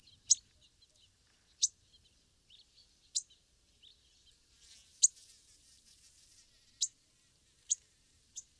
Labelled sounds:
Virginia's Warbler (Leiothlypis virginiae)
- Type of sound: call
- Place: San Pablo Etla, San Pablo Etla, Oaxaca, Mexico
- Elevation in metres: 1700
- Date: 2020-12-05 09:30